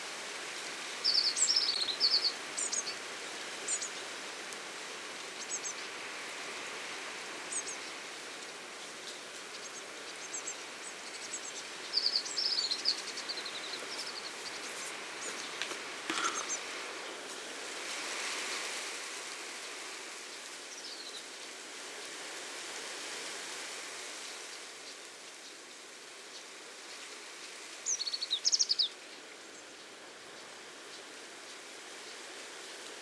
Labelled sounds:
Azure Tit (Cyanistes cyanus)
- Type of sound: alarm call, call, various calls
- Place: Ivolginsky District, Buryatiya Republits, Russian Federation
- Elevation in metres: 500
- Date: 2019-06-24 06:00